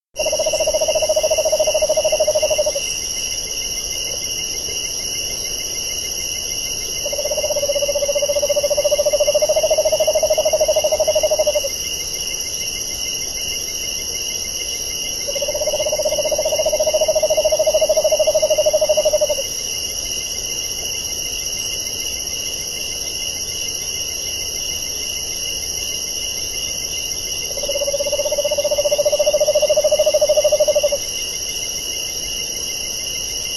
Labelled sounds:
Long-tufted Screech Owl (Megascops sanctaecatarinae)
- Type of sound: song
- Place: Departamento de Salto - Río Arapey Chico, Uruguay
- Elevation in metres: 90
- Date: 2017-02-02 21:30